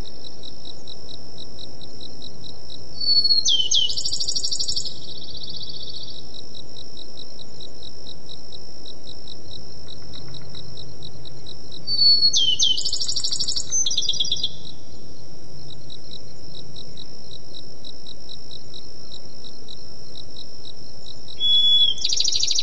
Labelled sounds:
Bachman's Sparrow (Peucaea aestivalis)
- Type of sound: song